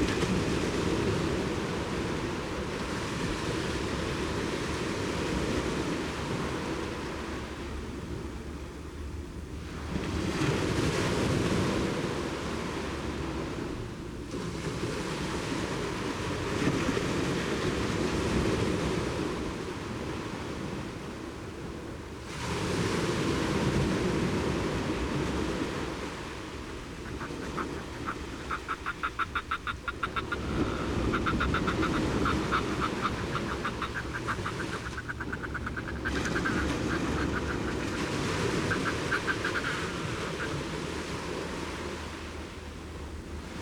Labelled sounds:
Northern Fulmar (Fulmarus glacialis)
- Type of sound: call